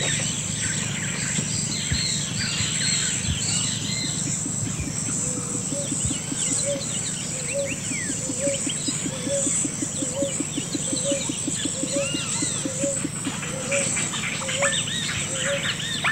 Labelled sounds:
Paint-billed Crake (Neocrex erythrops)
- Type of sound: pumping
- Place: Tucupita area, Delta Amac, Venezuela
- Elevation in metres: 20
- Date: 2003-08-03 07:30
- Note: ID certainty 100%. (Archiv. tape 175 side B track 1 seq. A)